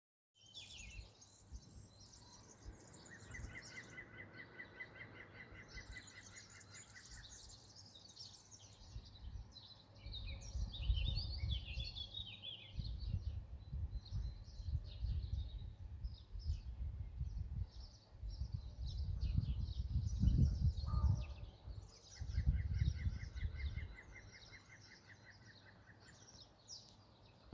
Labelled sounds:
European Green Woodpecker (Picus viridis)
- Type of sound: call
- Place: Zona industriale (near San Giovanni in Fiore), Provincia di Cosenza, Calabria, Italy
- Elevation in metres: 1100
- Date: 2021-03-28 08:00